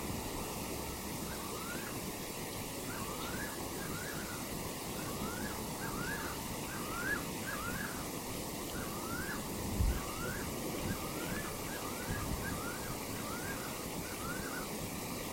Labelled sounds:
Fiery-necked Nightjar (Caprimulgus pectoralis)
- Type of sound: call